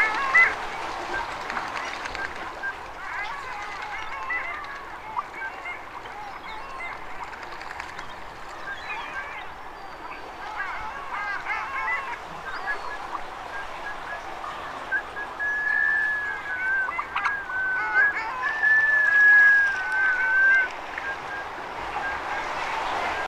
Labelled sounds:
Black Scoter (Melanitta americana)
- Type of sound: call